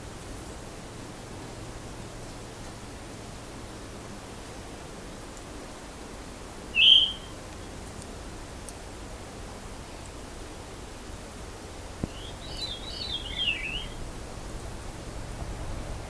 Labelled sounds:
Veery (Catharus fuscescens)